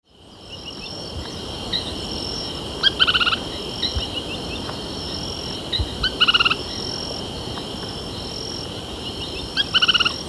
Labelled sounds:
Dark-breasted Spinetail (Synallaxis albigularis)
- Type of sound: song
- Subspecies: albigularis
- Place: Morona-Santiago: e-slope Cord. de Cutucú: Uuntsuants, Ecuador
- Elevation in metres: 560
- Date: 2002-02-03 18:20